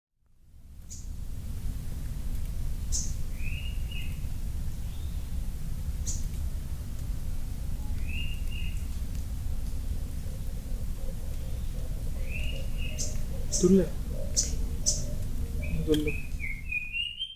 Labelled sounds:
Thick-billed Flowerpecker (Dicaeum agile)
- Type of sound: call
- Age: adult
- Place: Bistupur, Bardhaman, West Bengal, India
- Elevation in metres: 80
- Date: 2021-05-11 07:09